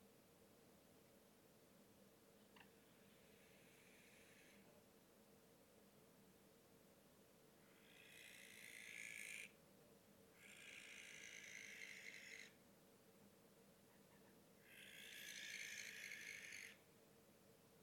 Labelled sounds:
Western Barn Owl (Tyto alba)
- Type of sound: song